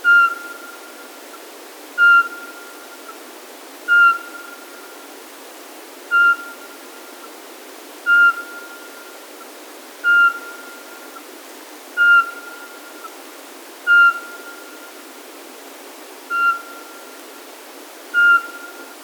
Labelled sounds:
Eurasian Pygmy Owl (Glaucidium passerinum)
- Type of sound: song